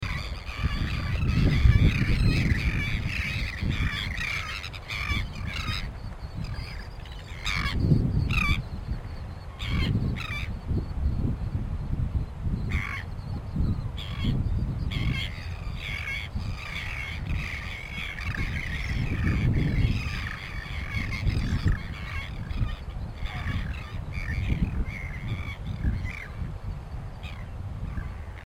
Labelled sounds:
Greater Crested Tern (Thalasseus bergii)
- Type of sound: call
- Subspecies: cristatus
- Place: Werribee Treatment Plant, Victoria, Australia
- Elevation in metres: 0
- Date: 2015-02-21 15:00
- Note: A small flock of birds squabbling in flight. Little Terns and White-winged Terns were roosting below them and these could possibly be calling as well